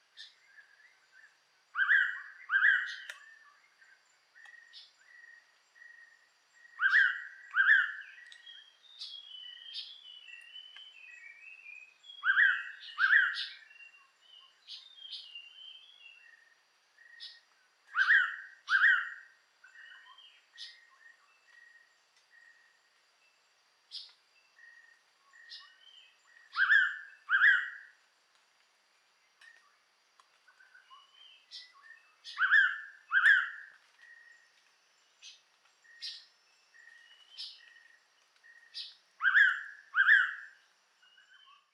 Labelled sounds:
Blue-winged Pitta (Pitta moluccensis)
- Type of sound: song